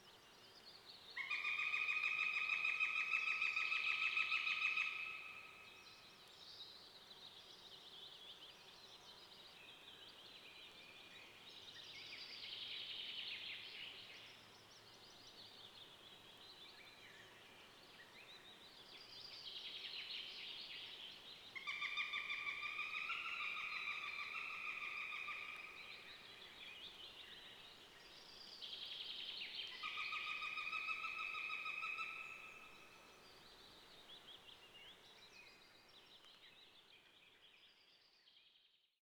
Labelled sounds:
Northern Goshawk (Accipiter gentilis)
- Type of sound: call